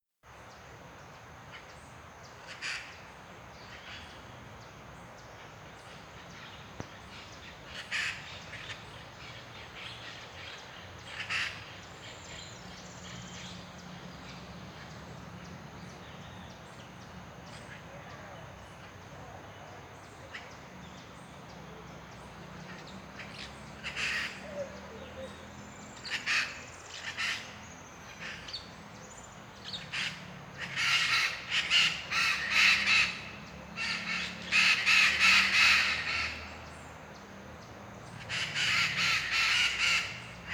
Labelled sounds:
Chestnut-fronted Macaw (Ara severus)
- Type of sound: call, song, subsong
- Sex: female, male
- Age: adult
- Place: Parque de Multicentro, Cali, Valle del Cauca, Colombia
- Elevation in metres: 1000
- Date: 2020-04-03 07:30
- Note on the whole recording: At least 5 individuals moving and singing in the canopy of a Ceiba sp. Recorded with Samsung A7, original in wav format, not modified